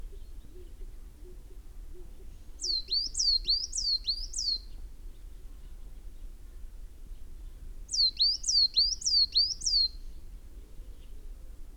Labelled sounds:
Coal Tit (Periparus ater)
- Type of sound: song
- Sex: male
- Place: Ryedale District (near West Lutton), North Yorkshire, England, United Kingdom
- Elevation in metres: 100
- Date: 2012-02-04 08:20
- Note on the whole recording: Coal tit song ... unfiltered ... parabolic reflector